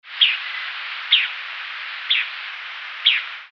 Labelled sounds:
Three-striped Flycatcher (Conopias trivirgatus)
- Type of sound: call
- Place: Volta Velha, Santa Catarina, Brazil
- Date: 2000-07-15